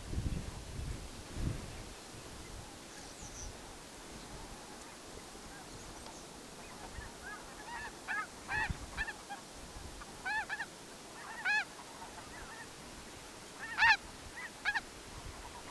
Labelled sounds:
Snow Goose (Anser caerulescens)
- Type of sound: call